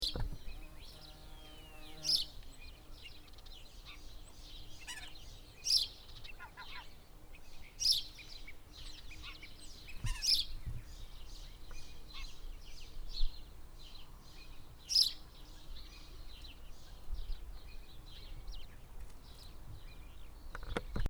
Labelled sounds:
House Sparrow (Passer domesticus)
- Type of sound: call
- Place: Virkie, Shetland Islands, Scotland, United Kingdom
- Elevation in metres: 30
- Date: 2019-04-28 09:00